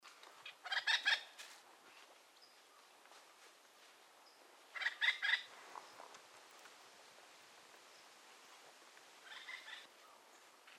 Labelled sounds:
Acorn Woodpecker (Melanerpes formicivorus)
- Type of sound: call
- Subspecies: angustifrons
- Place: near San Jose del Rancho, Baja Sur, Mexico
- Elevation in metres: 800
- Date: 2019-02-21 14:23